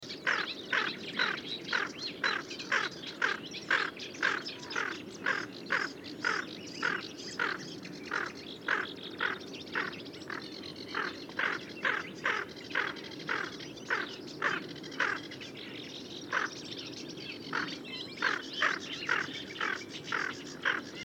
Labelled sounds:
Tufted Duck (Aythya fuligula)
- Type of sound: call
- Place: Dune reserve near Castricum, Noord-Holland, Netherlands
- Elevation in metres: 0
- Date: 2009-05-09 20:14
- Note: Two pairs present, unclear if male or female was vocalising. Birds didn't seem to open their bills while calling